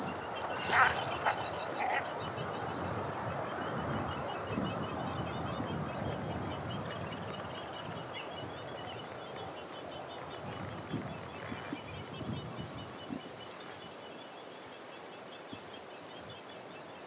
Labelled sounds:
Common Shelduck (Tadorna tadorna)
- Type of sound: flight call, wing beats
- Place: Salinas Forte do Rato, Tavira, Faro District, Portugal
- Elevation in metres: 0
- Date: 2022-01-24 17:16